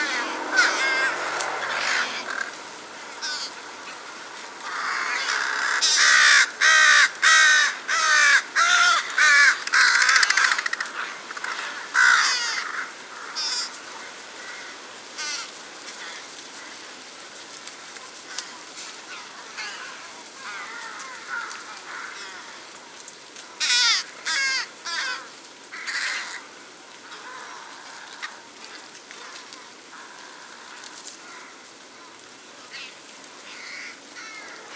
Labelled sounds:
American Crow (Corvus brachyrhynchos)
- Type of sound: call